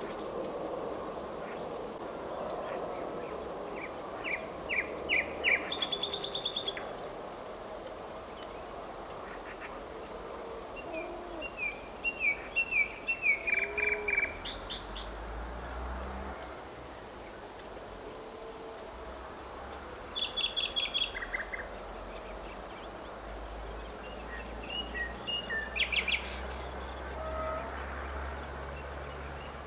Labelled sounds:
Common Nightingale (Luscinia megarhynchos)
- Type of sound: song